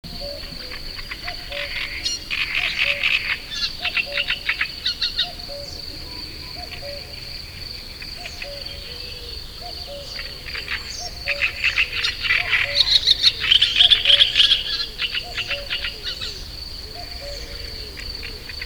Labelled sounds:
Great Reed Warbler (Acrocephalus arundinaceus)
- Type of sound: song
- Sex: male
- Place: Apaj, Bugyi, Pest County, Hungary
- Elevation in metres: 90
- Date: 2017-05-08 18:38